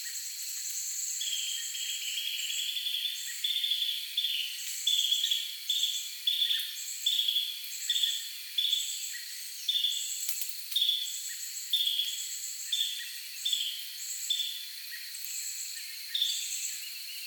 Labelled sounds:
Carolina Wren (Thryothorus ludovicianus)
- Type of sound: call
- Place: Hendrix Habitat - Fairview, Williamson County, Tennessee, United States
- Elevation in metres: 260
- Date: 2020-06-17 08:00
- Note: Recorded unattended by AudioMoth